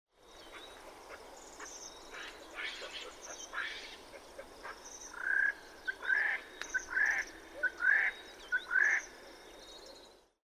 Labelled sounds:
Double-spurred Spurfowl (Pternistis bicalcaratus)
- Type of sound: call
- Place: Shai Hills Resource Reserve, Ghana
- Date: 2022-03-09 16:30